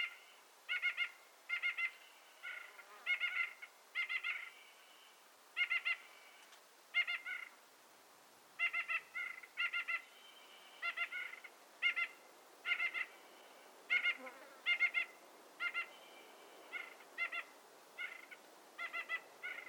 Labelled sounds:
White-breasted Nuthatch (Sitta carolinensis)
- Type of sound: call